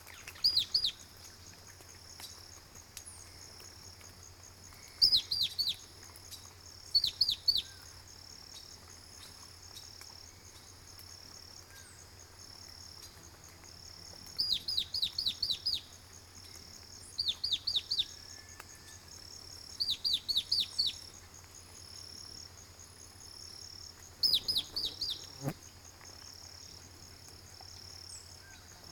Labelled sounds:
Dot-winged Antwren (Microrhopias quixensis)
- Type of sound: song
- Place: Km3, Piste de la Crique Dardanelles, Mana, French Guiana
- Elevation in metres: 70
- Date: 2012-11-08 07:14